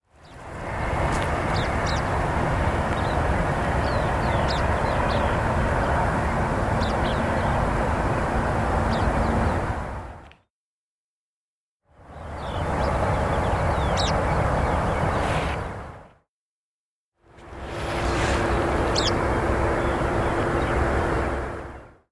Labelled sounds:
Richard's Pipit (Anthus richardi)
- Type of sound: flight call
- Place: Sohar Sun Farm, Oman
- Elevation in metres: 20
- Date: 2014-10-23 07:30
- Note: edit: cut, high pass filter and boosted